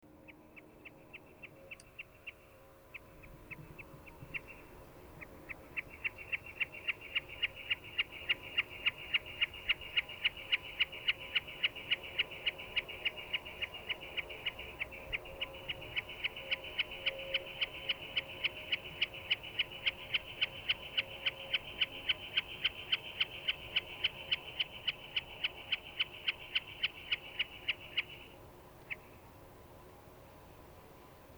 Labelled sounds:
Common Snipe (Gallinago gallinago)
- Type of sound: call
- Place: Hosbjor, Ringsaker, County of Hedmark, Norway
- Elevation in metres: 150
- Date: 2013-06-13 23:30